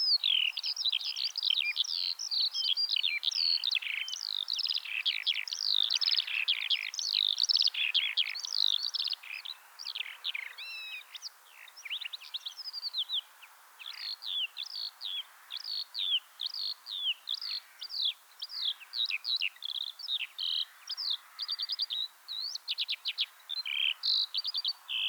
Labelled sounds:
Eurasian Skylark (Alauda arvensis)